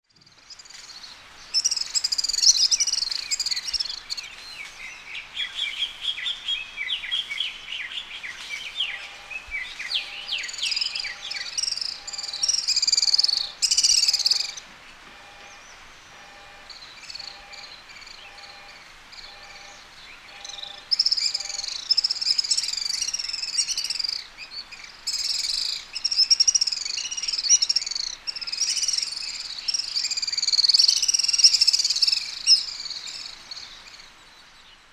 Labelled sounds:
House Swift (Apus nipalensis)
- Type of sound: song
- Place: Taiwan
- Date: 2008-03-12